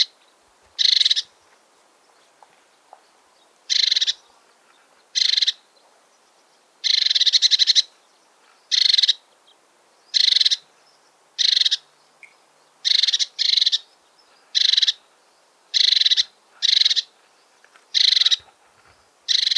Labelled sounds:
African Blue Tit (Cyanistes teneriffae)
- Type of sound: call